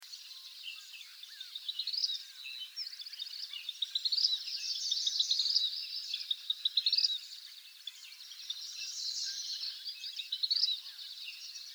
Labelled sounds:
Vermilion Flycatcher (Pyrocephalus obscurus)
- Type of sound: dawn song
- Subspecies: flammeus
- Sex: male
- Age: adult
- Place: Las Cienegas National Conservation Area (Empire Gulch), Pima County, Arizona, United States
- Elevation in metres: 1300
- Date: 2020-05-15 04:58
- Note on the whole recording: messy recording as I moved several times; as usual everything not visible in near dark, the singing bird seemed perched on top of a tall, 6-7 m mesquite, while I was hearing audible wingbeats the other direction; at the end after 4:48, a chase involving the singing bird and another bird; now, listening to it, I suspect it was doing flight displays between periods of calls, like normal, but I did not document it; individual no 1 recorded on this date (no 2 is XC595750)